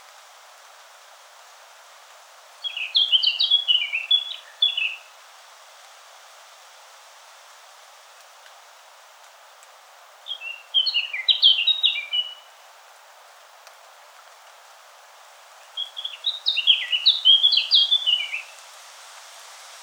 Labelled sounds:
Eurasian Blackcap (Sylvia atricapilla)
- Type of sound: song